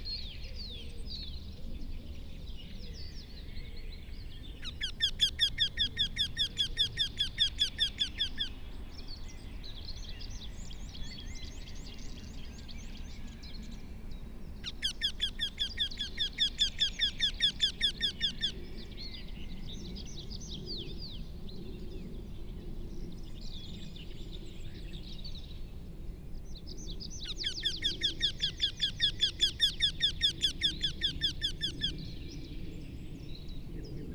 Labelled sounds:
Eurasian Wryneck (Jynx torquilla)
- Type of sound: song